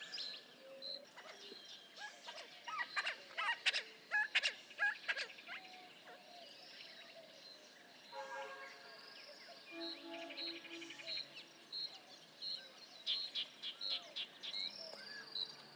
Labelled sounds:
Elegant Quail (Callipepla douglasii)